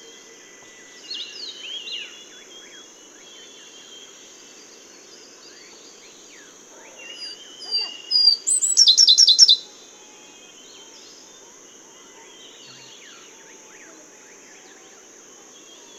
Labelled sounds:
Indian Blue Robin (Larvivora brunnea)
- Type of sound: song